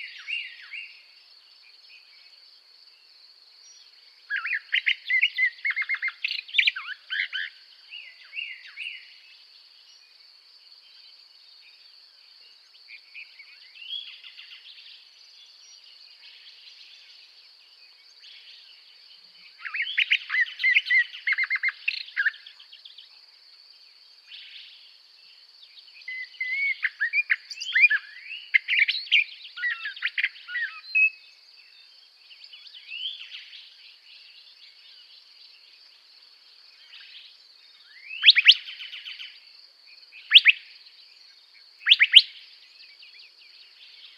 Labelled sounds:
Curve-billed Thrasher (Toxostoma curvirostre)
- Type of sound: song